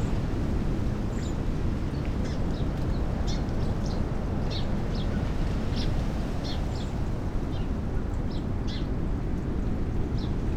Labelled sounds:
Eurasian Tree Sparrow (Passer montanus)